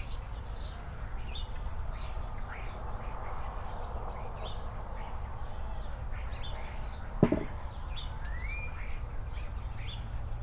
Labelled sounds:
Eurasian Collared Dove (Streptopelia decaocto)